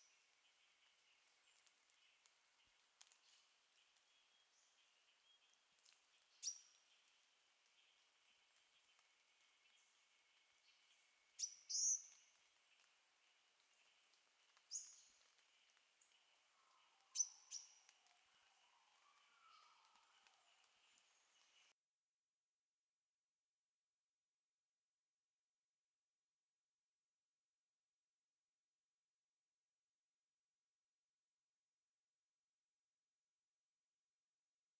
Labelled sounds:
Inland Thornbill (Acanthiza apicalis)
- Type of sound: call